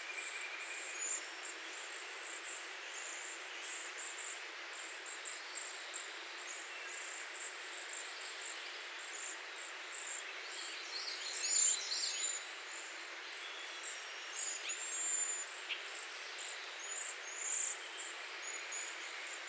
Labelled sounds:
Cedar Waxwing (Bombycilla cedrorum)
- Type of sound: call